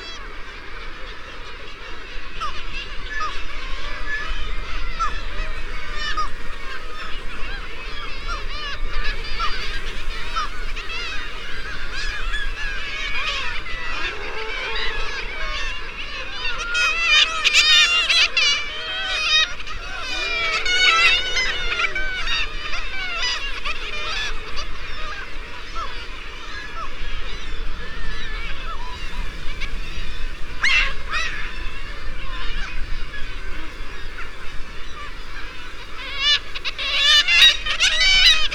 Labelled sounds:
Black-legged Kittiwake (Rissa tridactyla)